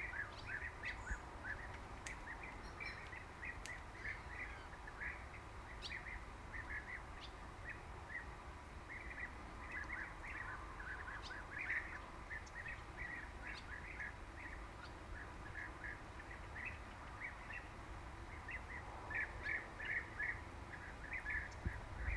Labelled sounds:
European Bee-eater (Merops apiaster)
- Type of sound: flight call